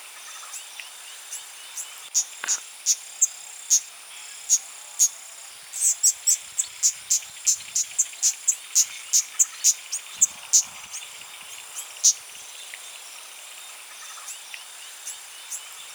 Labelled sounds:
Black-winged Red Bishop (Euplectes hordeaceus)
- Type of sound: call
- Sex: male
- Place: Atewa, Eastern, Ghana
- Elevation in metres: 190
- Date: 2018-04-07 18:00
- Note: Single male calling after being joined by female in high grassy area. Male continued calling before the pair flew off together